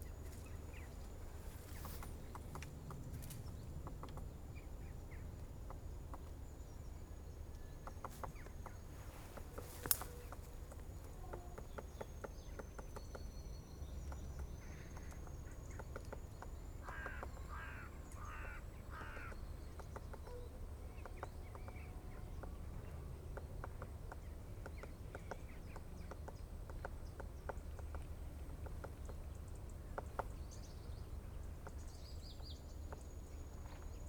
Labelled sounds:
White-backed Woodpecker (Dendrocopos leucotos)
- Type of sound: aft knock on willow